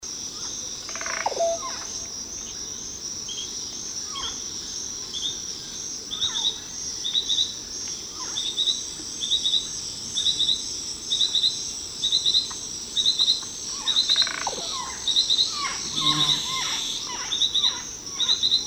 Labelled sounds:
Olive Oropendola (Psarocolius bifasciatus)
- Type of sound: call, song
- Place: Reserva Extrativista Alto Juruá. Lago Acuriá, Brazil
- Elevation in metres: 220
- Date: 1999-09-24 08:08